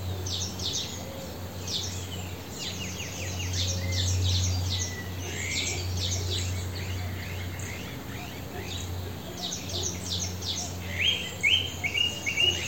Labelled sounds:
Song Thrush (Turdus philomelos)
- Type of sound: song